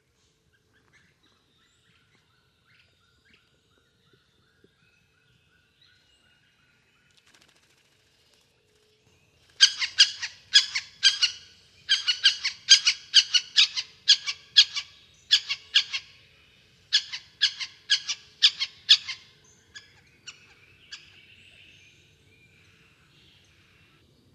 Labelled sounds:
Golden-cheeked Woodpecker (Melanerpes chrysogenys)